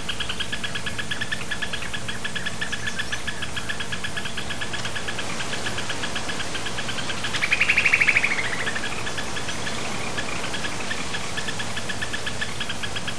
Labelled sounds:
Great Xenops (Megaxenops parnaguae)
- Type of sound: song